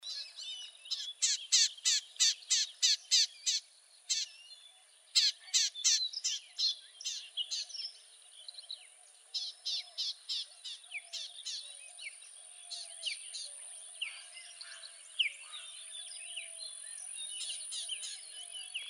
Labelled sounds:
Bell's Vireo (Vireo bellii)
- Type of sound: scold
- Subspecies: arizonae
- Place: Presa Chiculi, Rio Yaqui, Sonora, Mexico
- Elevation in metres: 40
- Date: 2018-07-18 08:59
- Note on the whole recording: scolding by two birds